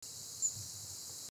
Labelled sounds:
Racket-tailed Coquette (Discosura longicaudus)
- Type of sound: call
- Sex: male
- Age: adult
- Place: RPPN Estação Veracel, Porto Seguro-BA, Bahia, Brazil
- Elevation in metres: 80
- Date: 2019-10-10 06:00
- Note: FCF 2783